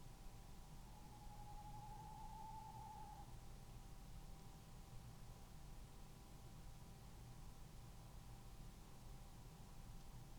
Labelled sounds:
Tawny Owl (Strix aluco)